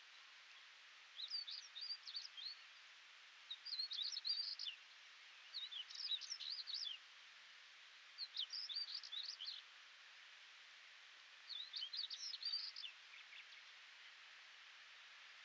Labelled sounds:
European Stonechat (Saxicola rubicola)
- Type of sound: song